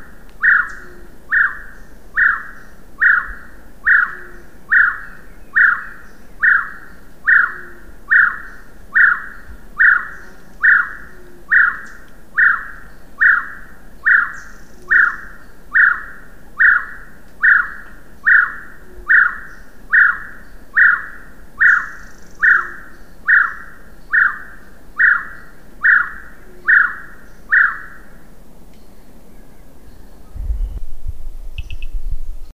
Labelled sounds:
Tawny-breasted Tinamou (Nothocercus julius)
- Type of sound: song